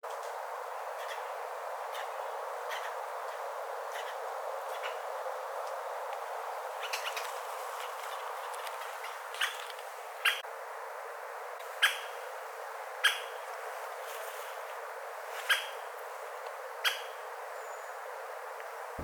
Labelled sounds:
White-backed Woodpecker (Dendrocopos leucotos)
- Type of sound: call
- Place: Cheboksary, gorod Cheboksary, Республика Чувашская - Чувашия, Russian Federation
- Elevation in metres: 190
- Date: 2014-07-10 13:00